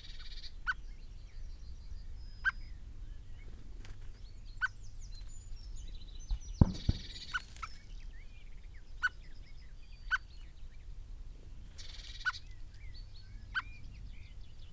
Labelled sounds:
Common Blackbird (Turdus merula)
- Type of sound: call